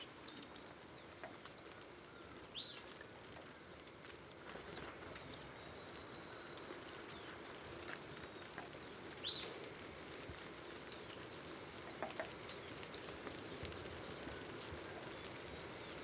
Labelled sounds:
Pearled Treerunner (Margarornis squamiger)
- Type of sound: call
- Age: adult
- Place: Cresta San Lorenzo, Amazonas, Peru
- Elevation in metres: 3100
- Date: 2022-11-17 09:00